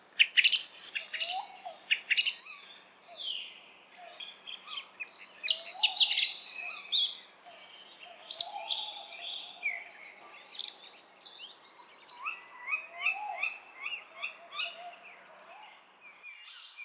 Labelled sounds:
Tawny Owl (Strix aluco)
- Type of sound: call, song
- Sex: female, male
- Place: Finninger Wald, Landsberg am Lech (near Windach), Oberbayern, Bayern, Germany
- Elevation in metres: 650
- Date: 2021-03-24 19:12
- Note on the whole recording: male and female Tawny Owls call l just at the end of dusk, while the last Song Thrushes still are singing. The female calls are clearly to hear from 00:12